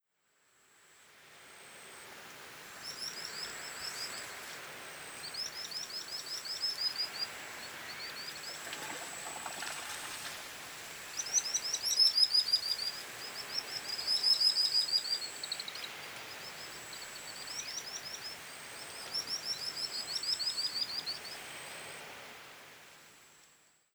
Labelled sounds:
Common Sandpiper (Actitis hypoleucos)
- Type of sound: call
- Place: Sentina Natural Regional Reserve, San Benedetto del Tronto, AP, Italy
- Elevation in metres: 0
- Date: 2018-09-06 16:00